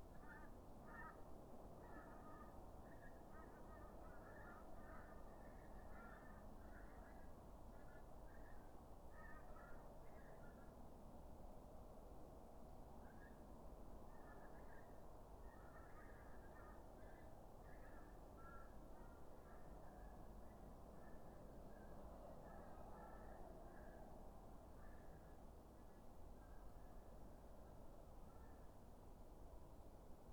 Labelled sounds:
Pink-footed Goose (Anser brachyrhynchus)
- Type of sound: nocturnal flight call